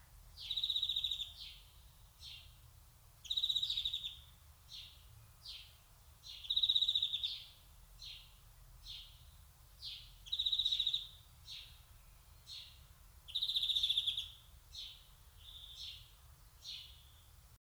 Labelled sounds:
European Greenfinch (Chloris chloris)
- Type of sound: song